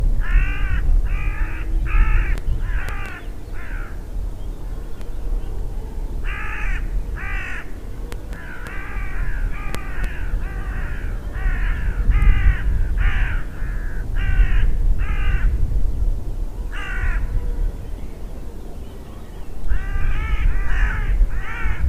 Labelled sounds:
Carrion Crow (Corvus corone)
- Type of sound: call
- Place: Linden, Cuijk, Noord-Brabant, Netherlands
- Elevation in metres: 10
- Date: 2021-04-28 20:55